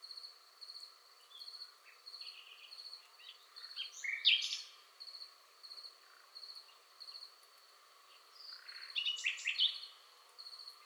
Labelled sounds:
Common Nightingale (Luscinia megarhynchos)